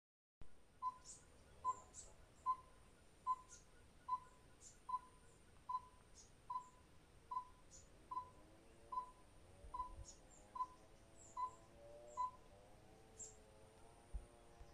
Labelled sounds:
Red-rumped Tinkerbird (Pogoniulus atroflavus)
- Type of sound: song
- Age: adult
- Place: Bomi, Commonwealth, Grand Cape Mount, Liberia
- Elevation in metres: 20
- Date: 2022-01-23 14:30